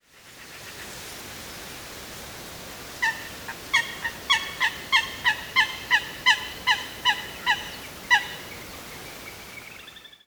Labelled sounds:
Eurasian Coot (Fulica atra)
- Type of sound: call
- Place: Marjal dels Moros (Sagunt), Valencia, Comunidad Valenciana, Spain
- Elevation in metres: 0
- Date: 2020-06-30 12:07